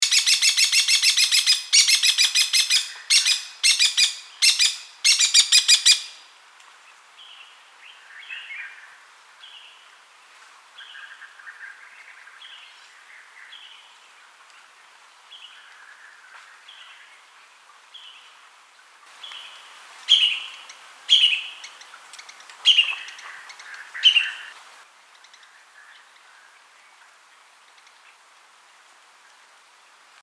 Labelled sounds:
Brown-hooded Kingfisher (Halcyon albiventris)
- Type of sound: call, flight call
- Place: Amani Forest Reserve, Road to Amani from Muheza, Tanga Region, Tanzania
- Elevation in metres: 220
- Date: 2017-10-18 13:45
- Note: I think the first part is in flight, followed by perched